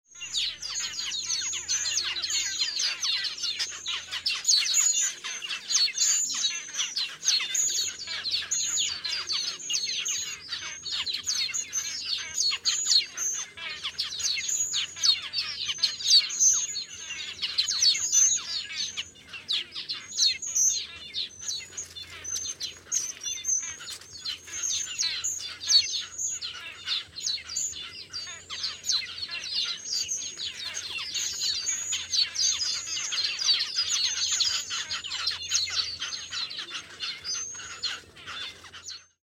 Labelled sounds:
Taveta Weaver (Ploceus castaneiceps)
- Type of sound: song
- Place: Lake Duluti, Arusha, Tanzania
- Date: 2019-10-30 16:30
- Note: Song and call in a colony